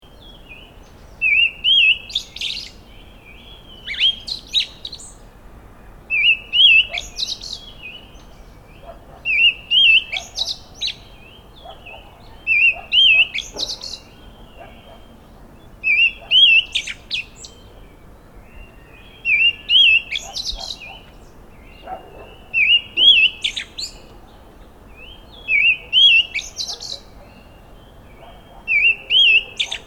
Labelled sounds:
Chiguanco Thrush (Turdus chiguanco)
- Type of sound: song
- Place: AM Peru Peru, cuzco, before Sacsayhuaman
- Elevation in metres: 3600
- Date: 2011-11-10 4:39